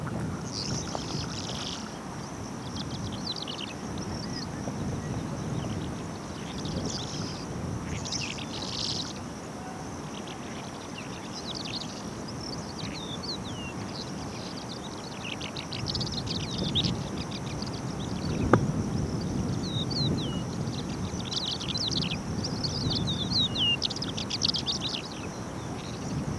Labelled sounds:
Calandra Lark (Melanocorypha calandra)
- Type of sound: song
- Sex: male
- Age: adult
- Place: Kuş cenneti kuş gözlem kulesi, Silifke, Mersin, Turkey
- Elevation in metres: 0
- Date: 2023-05-05 14:00